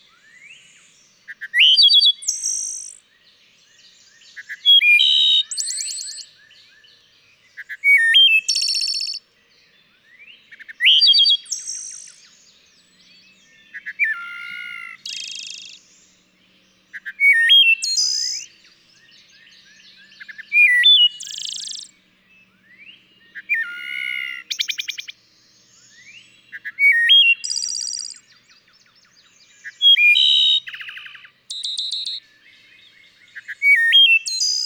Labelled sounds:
Wood Thrush (Hylocichla mustelina)
- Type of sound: dawn song